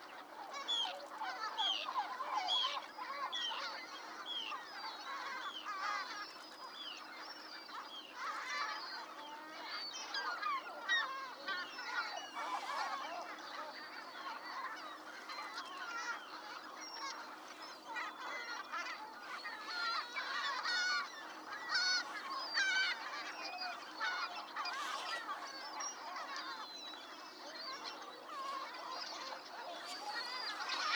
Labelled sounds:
Glaucous Gull (Larus hyperboreus)